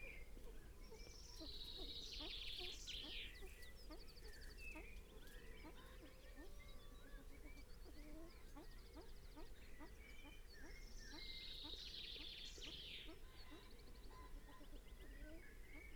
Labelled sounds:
Common Pheasant (Phasianus colchicus)
- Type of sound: call
- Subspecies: colchicus
- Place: Ryedale District (near East Lutton), North Yorkshire, England, United Kingdom
- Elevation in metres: 100
- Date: 2022-04-18 06:34